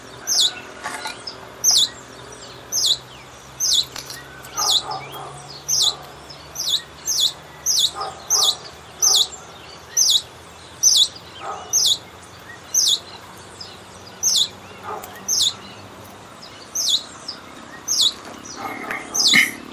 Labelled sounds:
Swallow-tailed Hummingbird (Eupetomena macroura)
- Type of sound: song
- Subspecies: macroura
- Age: adult
- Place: Setor Samambaia, mata seca, perto da UFG-Agronomia, Goiânia-Goiás, Brazil
- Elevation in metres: 750
- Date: 2020-05-02 6:19
- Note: Canto de amanhecer